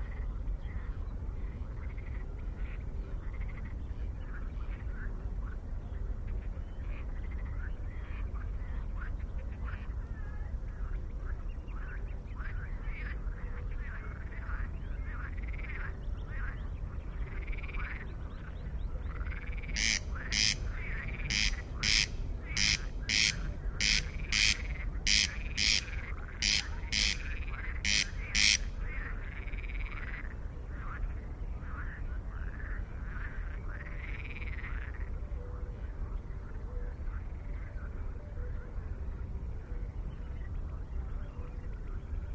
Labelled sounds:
Corn Crake (Crex crex)
- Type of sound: song